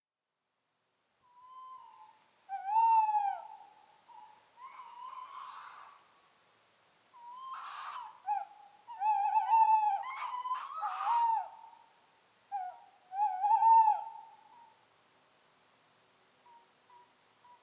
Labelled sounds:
Tawny Owl (Strix aluco)
- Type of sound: call, song
- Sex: male
- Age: adult
- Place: Essen-Werden, Ruhrgebiet, Nordrhein-Westfalen, Germany
- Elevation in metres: 90
- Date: 2018-04-02 05:22